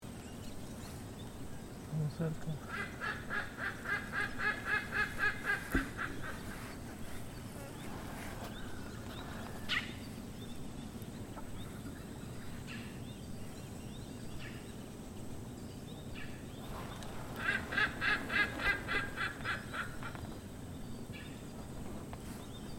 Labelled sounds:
Black-and-white-casqued Hornbill (Bycanistes subcylindricus)
- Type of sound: song
- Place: Mbam et Djerem National Park, Sanaga river, near to the WCS research station for Chimpanzee studies, Cameroon
- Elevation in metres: 700
- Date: 2019-03-04 16:00
- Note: Same pair as XC465338 but 8 minutes later